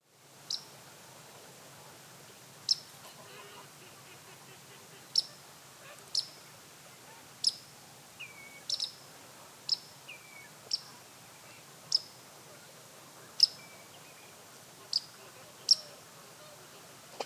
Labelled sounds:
Pied Kingfisher (Ceryle rudis)
- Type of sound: call
- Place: Yumurtalık Lagünleri Milli Parkı (Halep çamı ormanı), Adana, Turkey
- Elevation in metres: 0
- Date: 2020-12-13 12:50